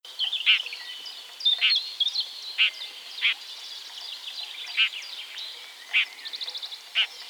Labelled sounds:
Red-backed Shrike (Lanius collurio)
- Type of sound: call, flight call
- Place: Forêt Domaniale des Trois Pignons (near Arbonne-la-Forêt), Seine-et-Marne, Île-de-France, France
- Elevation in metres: 70
- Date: 2019-05-19 07:00